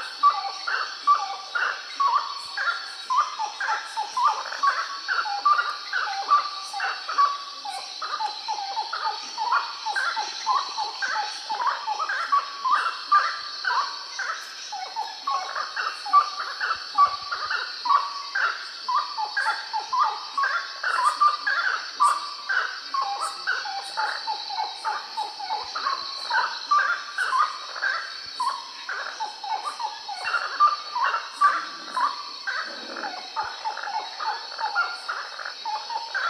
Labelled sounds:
Grey-cowled Wood Rail (Aramides cajaneus)
- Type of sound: song